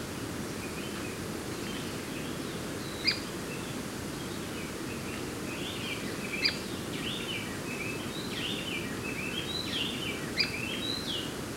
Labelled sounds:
Sulphur-bellied Tyrannulet (Mecocerculus minor)
- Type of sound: dawn song